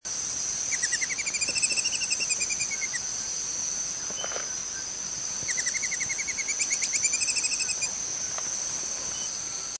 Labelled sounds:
Green-tailed Goldenthroat (Polytmus theresiae)
- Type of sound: song
- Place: Mapane, Suriname
- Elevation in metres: 20
- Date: 1983-09-18